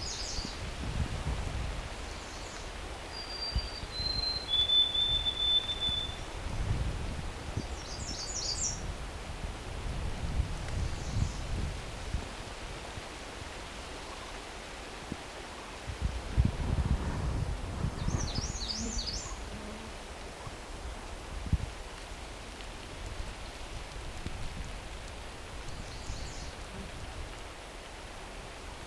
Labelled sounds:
White-throated Sparrow (Zonotrichia albicollis)
- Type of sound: song